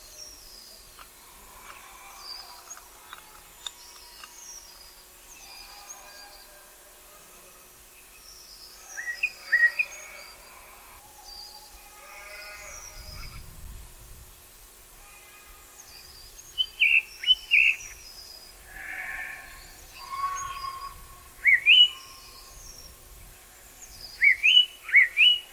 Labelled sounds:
Kessler's Thrush (Turdus kessleri)
- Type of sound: song